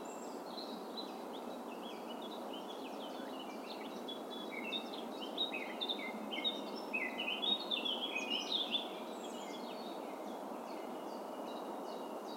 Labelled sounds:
Eurasian Blackcap (Sylvia atricapilla)
- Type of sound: song